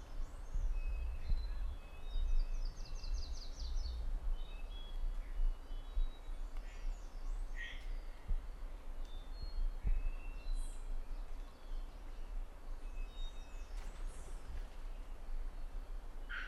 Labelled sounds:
Three-wattled Bellbird (Procnias tricarunculatus)
- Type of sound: song